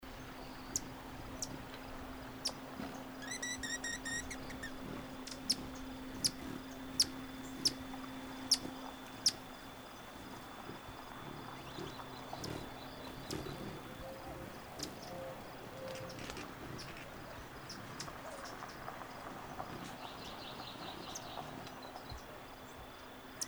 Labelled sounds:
Rivoli's Hummingbird (Eugenes fulgens)
- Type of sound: call
- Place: Portal, Arizona, United States
- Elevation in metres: 1400
- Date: 2010-06-13 19:26
- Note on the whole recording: background a little messy (could be cleaned up some, but I worry about losing the wingbeats), some interactions at scattered points, with a nice example of the higher-pitched interaction call at 0:03; many regular calls; first recording of these (presumed) individuals on this date